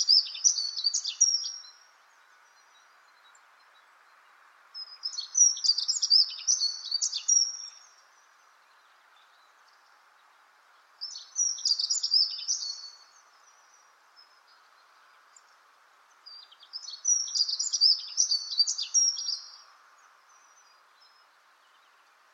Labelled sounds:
Dunnock (Prunella modularis)
- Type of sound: song